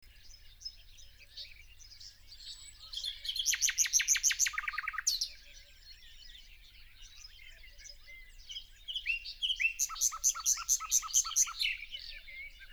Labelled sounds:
Common Nightingale (Luscinia megarhynchos)
- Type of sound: song
- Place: Kakheti, Georgia
- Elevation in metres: 750
- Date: 2009-05-24 06:30
- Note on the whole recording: Mixte luscinia megarhynchos et Luscinia luscinia ?